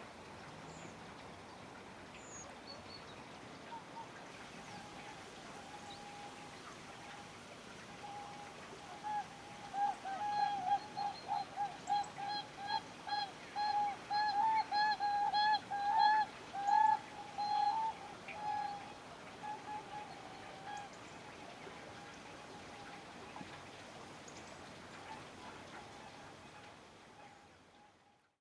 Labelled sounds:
Whooper Swan (Cygnus cygnus)
- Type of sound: call